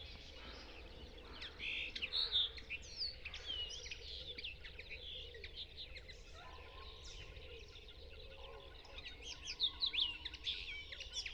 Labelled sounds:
Common Linnet (Linaria cannabina)
- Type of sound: song
- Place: Häcklebergsviken, Trögden, Uppsala län, Sweden
- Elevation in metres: 0
- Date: 2023-05-15 05:45
- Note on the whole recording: SNR 38dB(ISO/ITU)